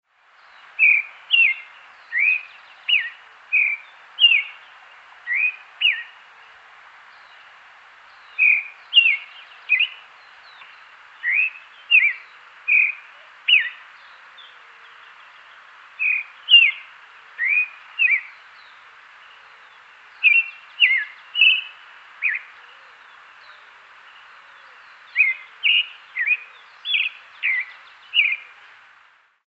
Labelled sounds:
Creamy-bellied Thrush (Turdus amaurochalinus)
- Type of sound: song
- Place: PN El Palmar, Entre Rios, Argentina
- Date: 1984-10-22